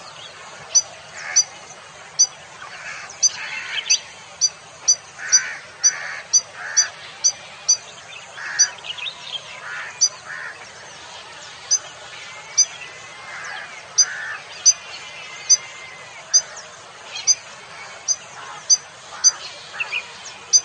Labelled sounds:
Broad-tailed Grassbird (Schoenicola platyurus)